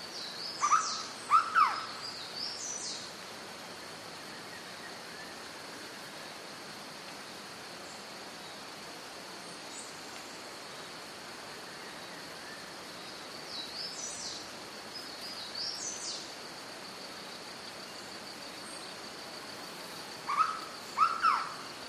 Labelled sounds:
Hooded Berryeater (Carpornis cucullata)
- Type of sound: song